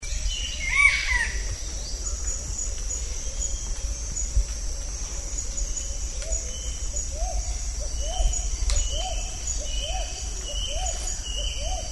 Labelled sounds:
King Bird-of-paradise (Cicinnurus regius)
- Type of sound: call
- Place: Jalan Korea, near Nimbokrang Village, Papua, New Guinea, Indonesia
- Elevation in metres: 30
- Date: 2008-08-01